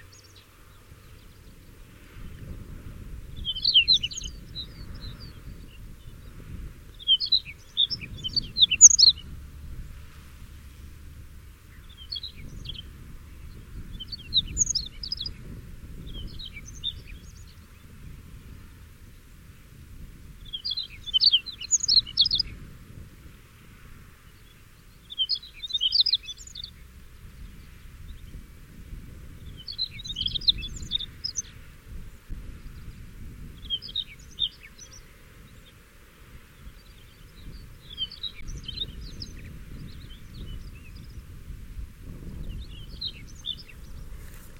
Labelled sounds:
Chinese Rubythroat (Calliope tschebaiewi)
- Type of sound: song